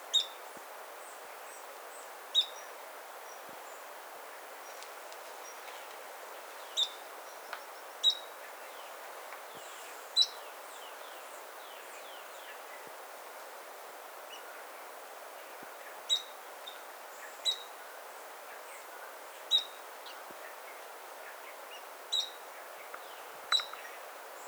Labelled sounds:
Orange-banded Flycatcher (Nephelomyias lintoni)
- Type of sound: call